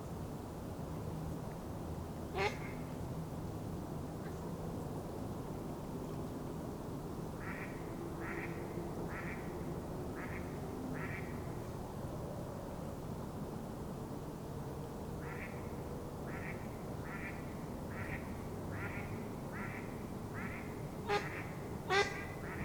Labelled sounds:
Mallard (Anas platyrhynchos)
- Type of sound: call